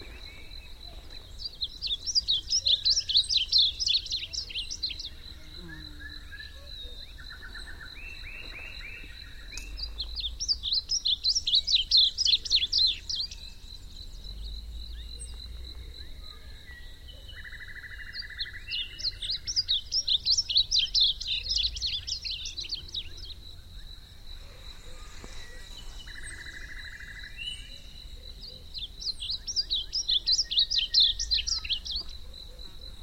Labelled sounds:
Varied Bunting (Passerina versicolor)
- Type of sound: song